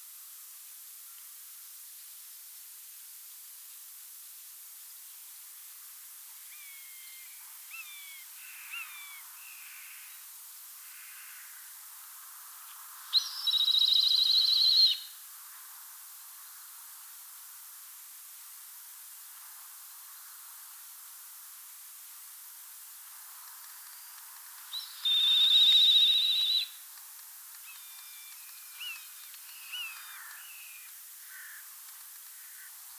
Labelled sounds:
Black Kite (Milvus migrans)